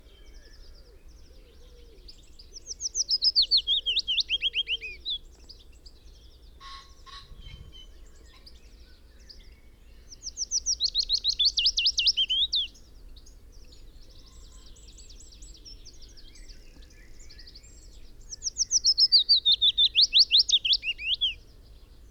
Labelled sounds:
Willow Warbler (Phylloscopus trochilus)
- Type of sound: song
- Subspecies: trochilus
- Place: Ryedale District (near West Lutton), North Yorkshire, England, United Kingdom
- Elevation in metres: 100
- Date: 2018-05-08 06:34